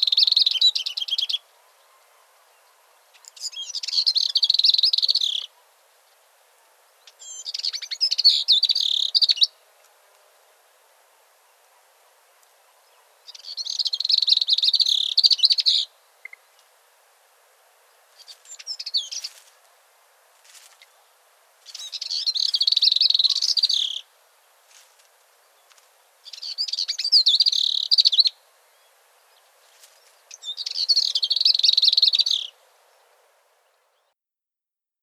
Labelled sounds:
Marmora's Warbler (Curruca sarda)
- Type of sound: song